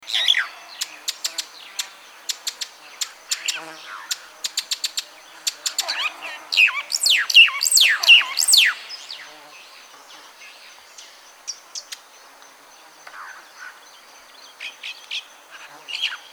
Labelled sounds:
White-browed Sparrow-Weaver (Plocepasser mahali)
- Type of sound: song
- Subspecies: pectoralis
- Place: Liwonde NP southern area, Machinga, Southern Region, Malawi
- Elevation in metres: 480
- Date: 2015-12-05 06:59